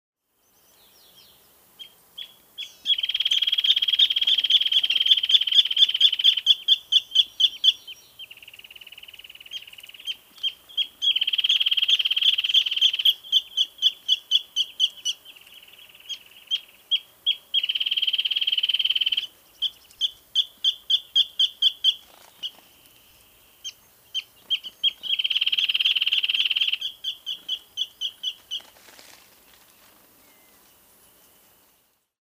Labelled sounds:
Wrentit (Chamaea fasciata)
- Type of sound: song
- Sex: female, male
- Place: Otay Mountain, near Dulzura, San Diego County, California, United States
- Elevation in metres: 1000
- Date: 2020-07-16 06:19
- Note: male accelerating song and female steady song